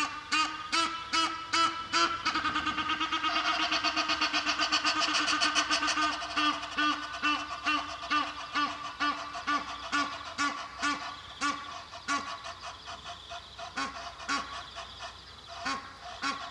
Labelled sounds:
Egyptian Goose (Alopochen aegyptiaca)
- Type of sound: call